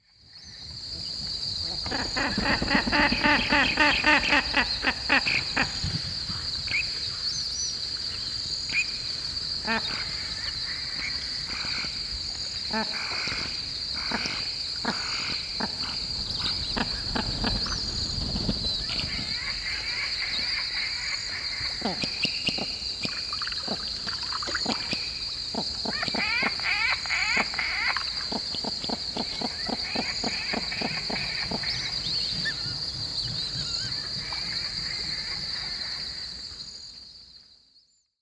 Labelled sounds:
Raja Shelduck (Radjah radjah)
- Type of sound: call
- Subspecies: rufitergum
- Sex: female, male
- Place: Twelve Mile Lagoon, Lakefield National Park, Queensland, Australia
- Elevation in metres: 50
- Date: 2018-09-04 03:00
- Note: Variety of rattles, honks and whistling calls from presumably a pair